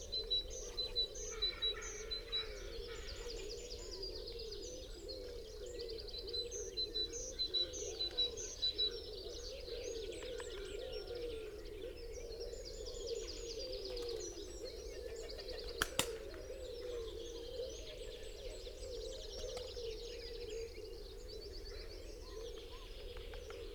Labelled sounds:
Common Wood Pigeon (Columba palumbus)
- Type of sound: wing claps wing beats
- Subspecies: palumbus
- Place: Great Britain (near Helperthorpe), North Yorkshire, England, United Kingdom
- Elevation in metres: 80
- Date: 2019-03-25 05:57
- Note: Wood pigeon wing claps ... beats ... lavalier mics clipped to bush ... background noise ... wing claps 0:14 ... ish